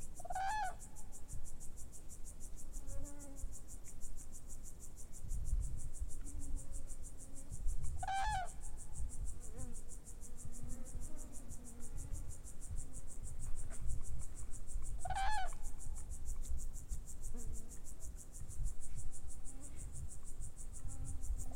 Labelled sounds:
Common Crane (Grus grus)
- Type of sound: call